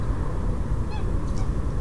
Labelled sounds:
Eurasian Coot (Fulica atra)
- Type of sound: flight call, nocturnal flight call
- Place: Great Britain (near Hunmanby), North Yorkshire, England, United Kingdom
- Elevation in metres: 60
- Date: 2021-02-20 18:50